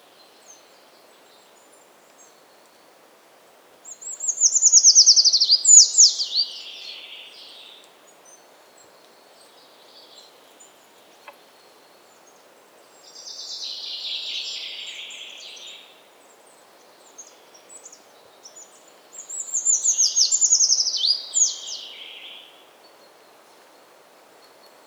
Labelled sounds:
Eurasian Treecreeper (Certhia familiaris)
- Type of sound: song
- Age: adult
- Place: Tõlliste, Valga Rural Municipality, Valga maakond, Estonia
- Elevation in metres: 70
- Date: 2024-04-01 14:30